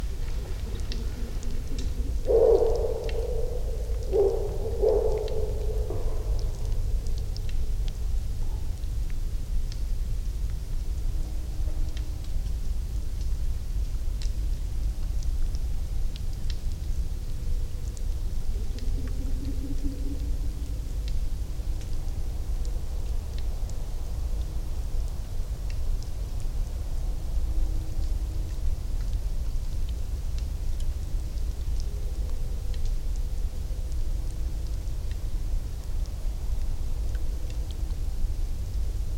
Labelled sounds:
Ural Owl (Strix uralensis)
- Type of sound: song
- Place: Östervålaområdet, Uppland, Sweden
- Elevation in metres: 60
- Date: 2023-03-14 18:48